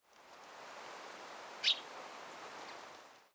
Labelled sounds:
Eurasian Tree Sparrow (Passer montanus)
- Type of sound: call
- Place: Järveküla, Viljandi Parish, Viljandi maakond, Estonia
- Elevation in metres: 50
- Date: 2024-01-20 10:30
- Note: "Chak" call